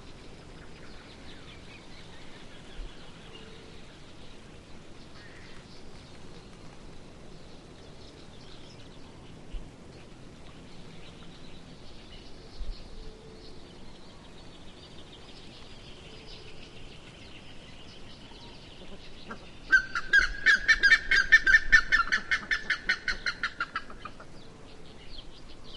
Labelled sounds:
Plumbeous Ibis (Theristicus caerulescens)
- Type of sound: song